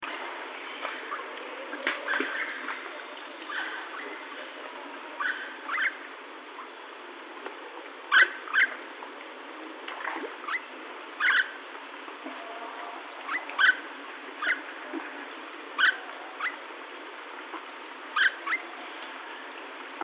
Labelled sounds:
Russet-backed Oropendola (Psarocolius angustifrons)
- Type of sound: flight call
- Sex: female, male
- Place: Maraã, Amazonas, Brazil
- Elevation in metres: 50
- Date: 2014-05-22 07:30